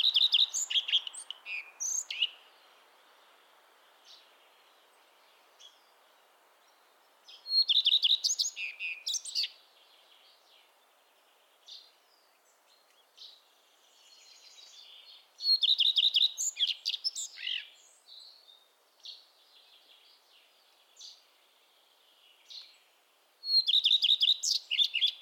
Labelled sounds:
Common Redstart (Phoenicurus phoenicurus)